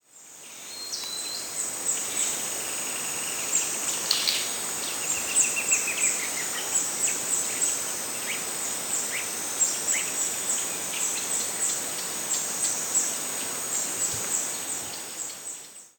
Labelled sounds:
White-chinned Sapphire (Chlorestes cyanus)
- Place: Roura, Montagne des Chevaux, French Guiana
- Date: 2023-07-06 16:30